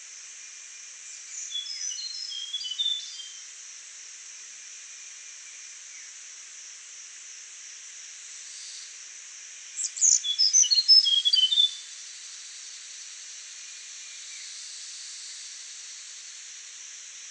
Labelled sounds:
Pale-chinned Blue Flycatcher (Cyornis poliogenys)
- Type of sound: song